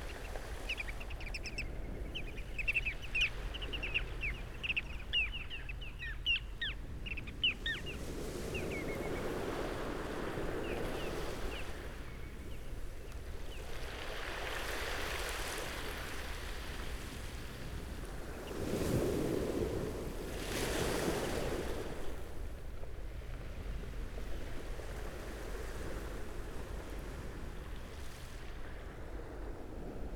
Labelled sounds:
Ruddy Turnstone (Arenaria interpres)
- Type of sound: call